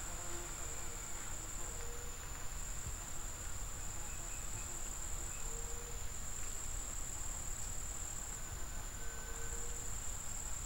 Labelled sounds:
Brazilian Tinamou (Crypturellus strigulosus)
- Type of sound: song